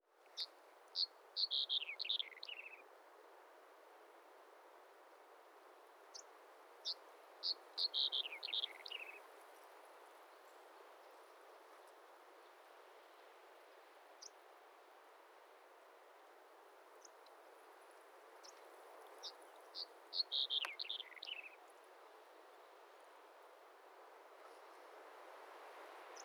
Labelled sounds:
Red-headed Bunting (Emberiza bruniceps)
- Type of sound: song
- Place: Tamgaly, İle awdanı, Almatı oblısı, Kazakhstan
- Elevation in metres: 500
- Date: 2023-06-09 14:30